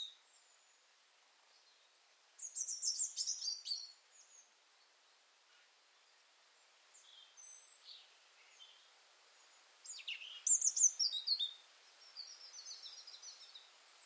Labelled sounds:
European Robin (Erithacus rubecula)
- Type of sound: song